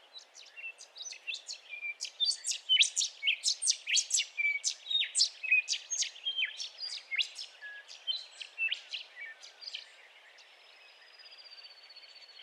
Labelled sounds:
Rufous Songlark (Cincloramphus mathewsi)
- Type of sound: song